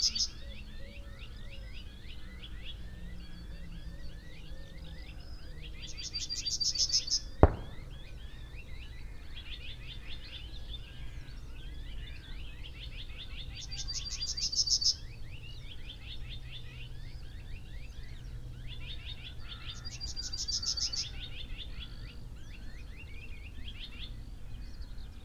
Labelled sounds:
Common Whitethroat (Curruca communis)
- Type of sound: song